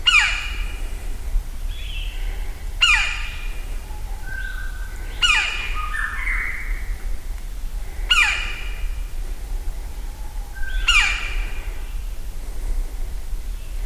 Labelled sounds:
White-bellied Woodpecker (Dryocopus javensis)
- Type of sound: call
- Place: Mae Ping National Park Amphoe Li, Lamphun, Thailand
- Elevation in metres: 440
- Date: 2015-01-07 08:30